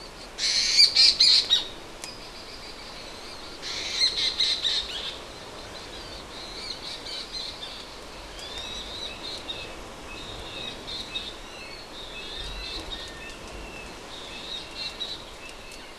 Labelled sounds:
Fork-tailed Storm Petrel (Hydrobates furcatus)
- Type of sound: call
- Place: Juan Perez Sound, Haida Gwaii, British Columbia, Canada
- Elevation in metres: 10
- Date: 2013-03-14 03:00
- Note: No modifications. Known breeding colony for fork-tailed storm-petrels. Numerous individuals present. Spruce forest with dense salal understory